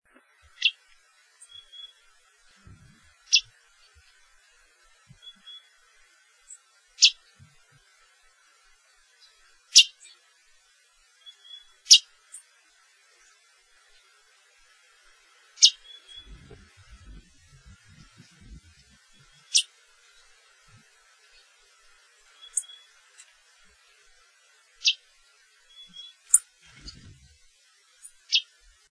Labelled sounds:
Red Tanager (Piranga flava)
- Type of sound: call
- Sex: male
- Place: Reserva estricta Quebrada de las higueritas, Argentina
- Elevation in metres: 650
- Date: 1998-07-11 09:00
- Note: Calls of a perched male. Also two calls of Euphonia chlorotica